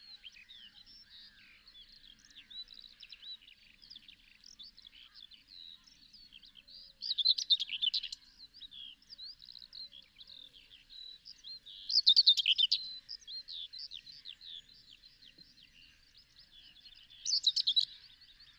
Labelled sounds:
Common Whitethroat (Curruca communis)
- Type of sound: song